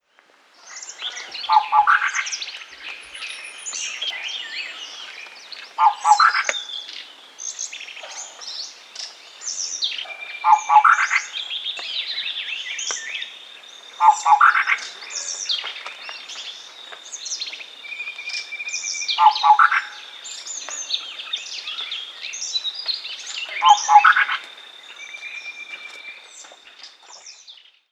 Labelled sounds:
White-browed Scimitar Babbler (Pomatorhinus schisticeps)
- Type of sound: call
- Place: West end of Oktwin - Paukkhaung Road, Bago Yoma, Bago Region, Myanmar
- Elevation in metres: 240
- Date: 2020-01-09 08:30
- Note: human voices spliced out of the recording